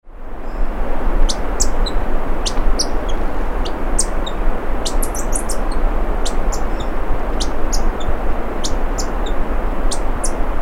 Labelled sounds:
Violet-throated Starfrontlet (Coeligena violifer)
- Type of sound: Song?
- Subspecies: osculans
- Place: Layamani area, Japumayo Valley, Cusco, Peru
- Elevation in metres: 3050
- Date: 2009-06-12 16:45